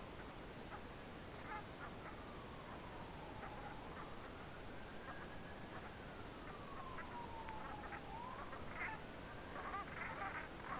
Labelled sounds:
Brant Goose (Branta bernicla)
- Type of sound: nocturnal flight call